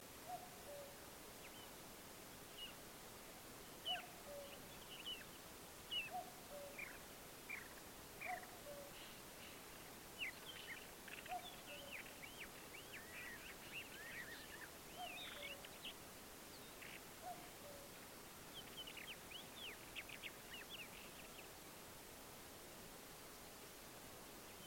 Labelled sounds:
Isabelline Wheatear (Oenanthe isabellina)
- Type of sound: song
- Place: Erdene, Töv, Mongolia
- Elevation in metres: 1600
- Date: 2017-06-01 08:00